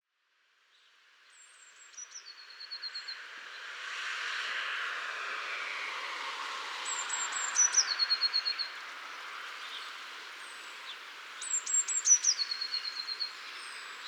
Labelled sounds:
Eurasian Blue Tit (Cyanistes caeruleus)
- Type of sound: song
- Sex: male
- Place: Great Britain (near Saint Mellons), Cardiff, Wales, United Kingdom
- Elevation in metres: 10
- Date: 2022-01-01 10:55
- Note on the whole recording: different bird to XC694880